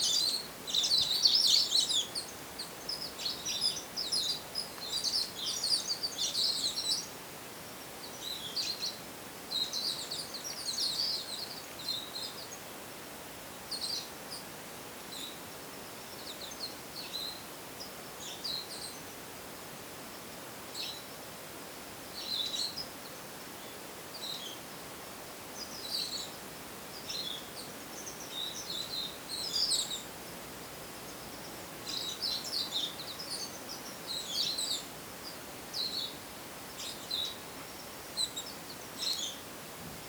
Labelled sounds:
Reunion Grey White-eye (Zosterops borbonicus)
- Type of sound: call